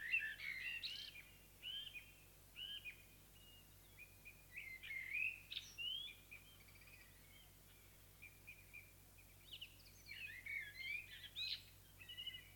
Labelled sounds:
Common Blackbird (Turdus merula)
- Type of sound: dawn song